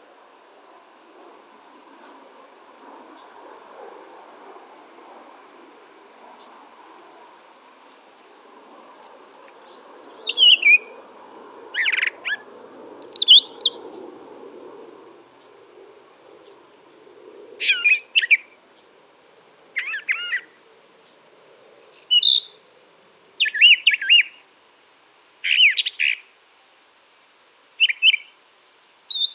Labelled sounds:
Brown Thrasher (Toxostoma rufum)
- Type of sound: song